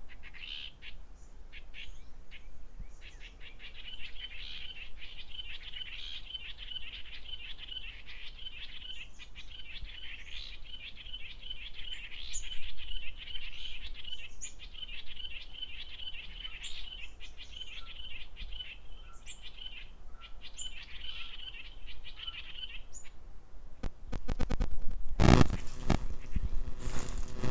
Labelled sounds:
Cape Batis (Batis capensis)